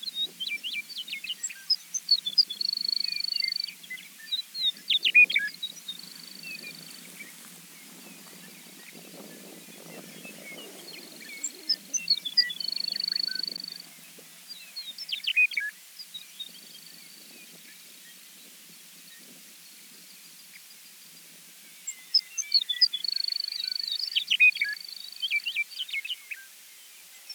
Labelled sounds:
Baird's Sparrow (Centronyx bairdii)
- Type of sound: song